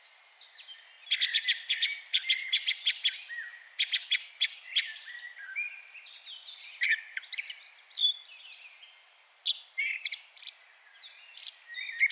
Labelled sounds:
Song Thrush (Turdus philomelos)